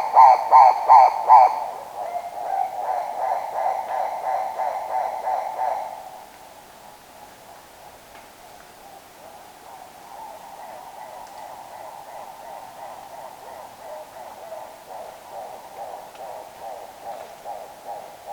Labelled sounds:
Livingstone's Turaco (Tauraco livingstonii)
- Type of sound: song